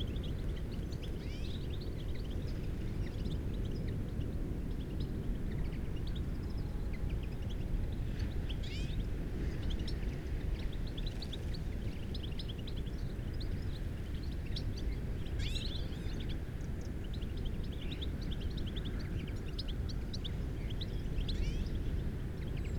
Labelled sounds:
European Goldfinch (Carduelis carduelis)